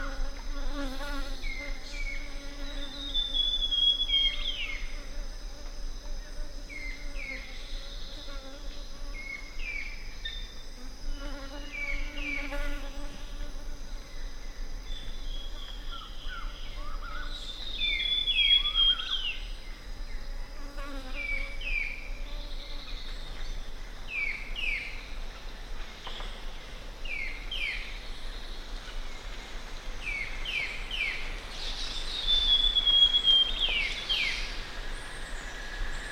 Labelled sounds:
Rothschild's Grosbeak (Cyanocompsa rothschildii)
- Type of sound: song
- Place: North of Los Indios, Federico Roman, Pando Department, Bolivia
- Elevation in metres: 150
- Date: 2021-08-28 06:50